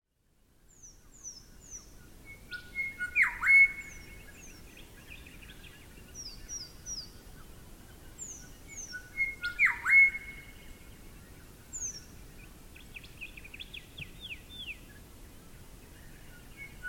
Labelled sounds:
Grey Shrikethrush (Colluricincla harmonica)
- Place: Gluepot, Pastoral Unincorporated Area, South Australia, Australia
- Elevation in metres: 80
- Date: 2022-09-09 06:11
- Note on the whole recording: Recorded opposite Bellbird Campsite, part of the dawn chorus. Overcast skies